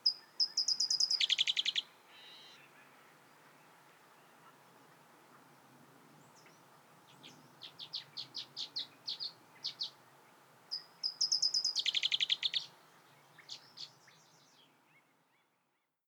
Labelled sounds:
California Towhee (Melozone crissalis)
- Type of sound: song